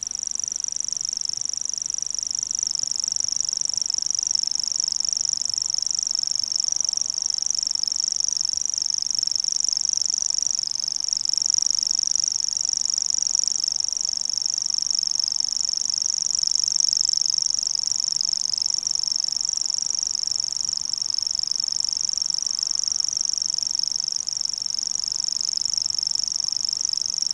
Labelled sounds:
Common Grasshopper Warbler (Locustella naevia)
- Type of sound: song